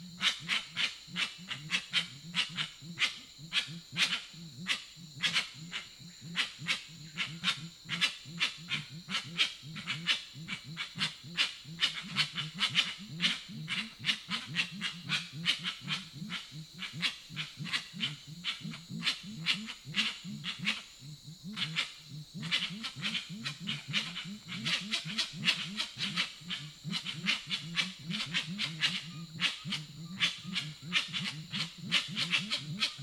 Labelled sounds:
Grey-winged Trumpeter (Psophia crepitans)